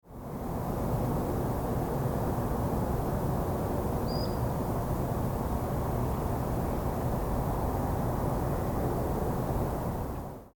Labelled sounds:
Common Sandpiper (Actitis hypoleucos)
- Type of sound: nocturnal flight call
- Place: Pihlajamäki, Helsinki, Uusimaa, Finland
- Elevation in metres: 40
- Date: 2020-04-28 22:58